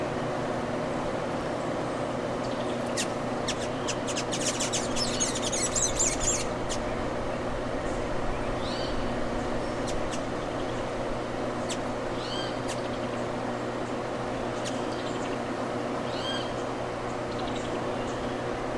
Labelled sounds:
Blue-grey Tanager (Thraupis episcopus)
- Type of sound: call
- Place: Universidad De Costa Rica, Costa Rica
- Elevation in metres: 0